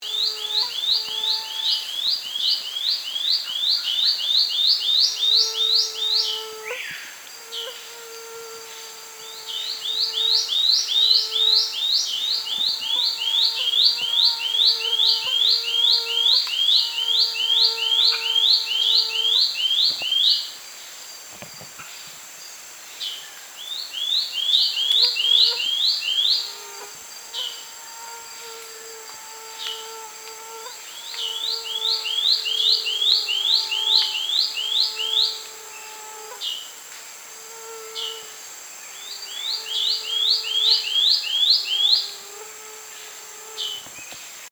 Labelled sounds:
Rose-breasted Chat (Granatellus pelzelni)
- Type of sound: song
- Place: Cristalino Jungle Lodge-Francisco Trail, Alta Floresta, State of Mato Grosso, Brazil
- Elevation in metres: 260
- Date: 2018-11-07 08:00
- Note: About 30ft away in mid story of terra firme forest